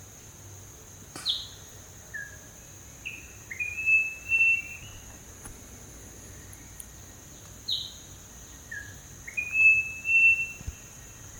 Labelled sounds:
Scaly-breasted Illadopsis (Illadopsis albipectus)
- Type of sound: song
- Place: Kibale (near Bigodi), Kamwenge, Western Region, Uganda
- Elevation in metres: 1200
- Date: 2023-07-02 08:30